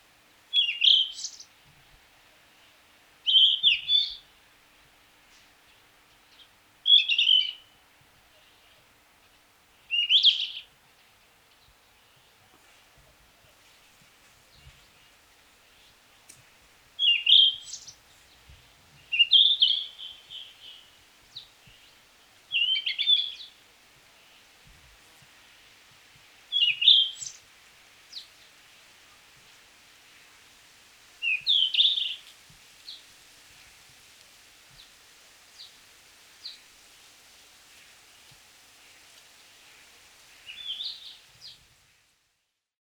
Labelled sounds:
Yellow-rumped Flycatcher (Ficedula zanthopygia)
- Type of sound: song